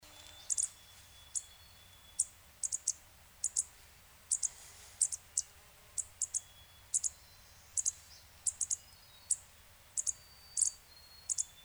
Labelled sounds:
Black-throated Green Warbler (Setophaga virens)
- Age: juvenile
- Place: Seawall, ME, United States
- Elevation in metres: 0
- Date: 2014-07-12 08:00